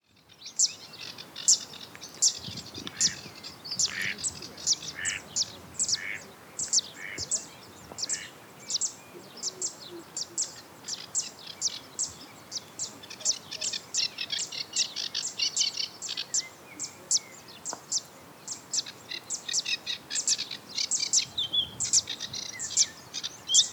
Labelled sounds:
Zitting Cisticola (Cisticola juncidis)
- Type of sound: flight call
- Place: Luz de Tavira, Tavira, Faro, Portugal
- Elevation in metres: 0
- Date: 2022-03-13 11:53